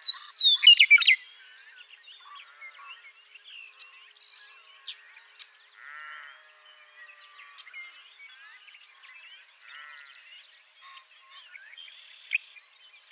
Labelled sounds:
Western Meadowlark (Sturnella neglecta)